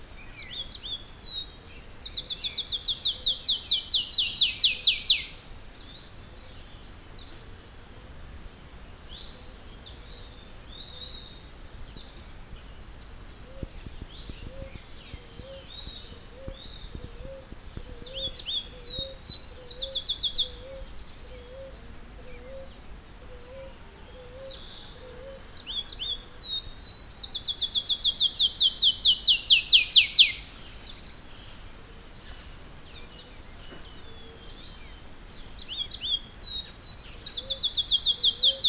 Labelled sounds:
Buff-rumped Warbler (Myiothlypis fulvicauda)
- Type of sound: song